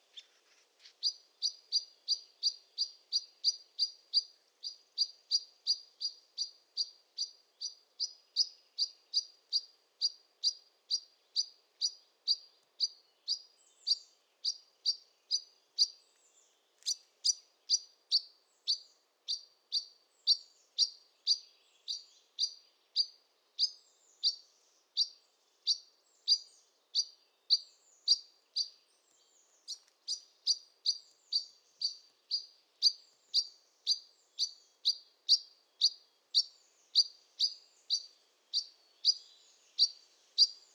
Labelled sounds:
European Pied Flycatcher (Ficedula hypoleuca)
- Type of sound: call, flight call
- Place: Forêt Domaniale des Trois Pignons (near Arbonne-la-Forêt), Seine-et-Marne, Île-de-France, France
- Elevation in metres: 70
- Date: 2020-05-12 06:00